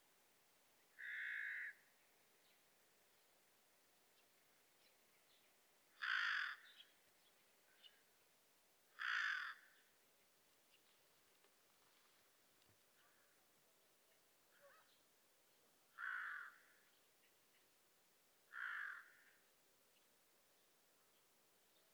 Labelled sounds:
Rook (Corvus frugilegus)
- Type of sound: call